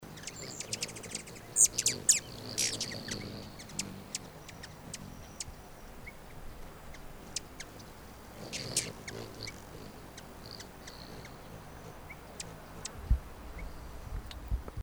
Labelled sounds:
Rufous Hummingbird (Selasphorus rufus)
- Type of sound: call
- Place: Portal, Arizona, United States
- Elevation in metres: 1400
- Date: 2013-04-24 17:26
- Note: chips, a classic interaction, rasps, chips, another rasp, chips, all in a feeder context, by a female